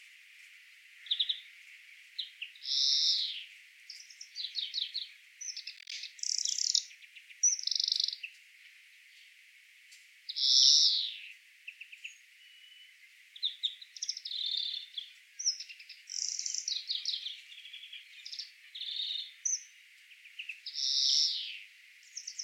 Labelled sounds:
European Greenfinch (Chloris chloris)
- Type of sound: song
- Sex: male
- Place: COMINES-WARNETON, Comines, Jardin, HAINAUT, WALLONIE., Belgium
- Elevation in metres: 20
- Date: 2022-03-21 10:00
- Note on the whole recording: AUDACITY : Filtre Passe-haut 48 dB / Réduction du bruit : dB 10 - Sensibilité 10 - Adoucissement fréquence (bande) 6 - Bruit : réduire